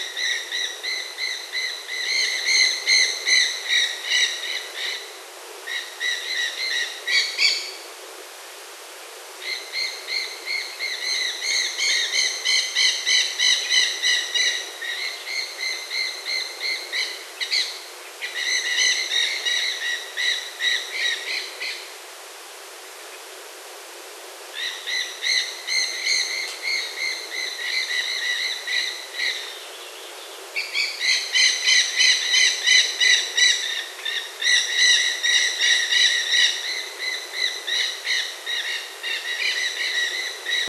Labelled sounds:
Dusky-headed Parakeet (Aratinga weddellii)
- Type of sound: call